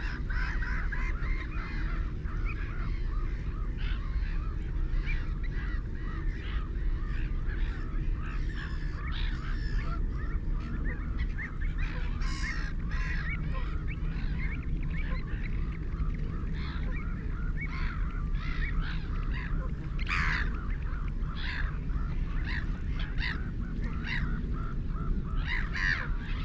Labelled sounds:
Black-headed Gull (Chroicocephalus ridibundus)
- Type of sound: call